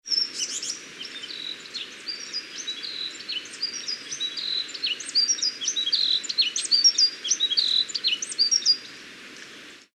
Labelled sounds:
Timberline Wren (Thryorchilus browni)
- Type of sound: song
- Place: Providencia road, Cerro de la Muerte, San José, Costa Rica
- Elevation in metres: 2700
- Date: 2010-03-18 16:10